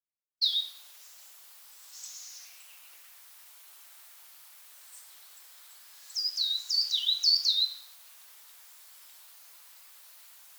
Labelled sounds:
Coal Tit (Periparus ater)
- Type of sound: call, song
- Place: Hagenheimer Wald near Hofstetten, Landsberg /Lech, Oberbayern, Bayern, Germany
- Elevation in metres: 700
- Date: 2020-08-01 10:39